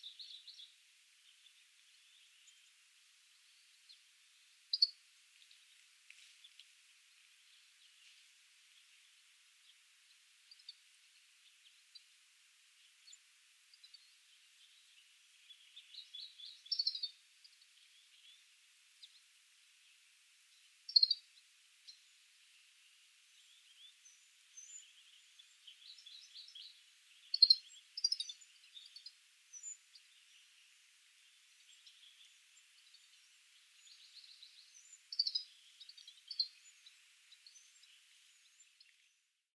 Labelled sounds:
Black-headed Greenfinch (Chloris ambigua)
- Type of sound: song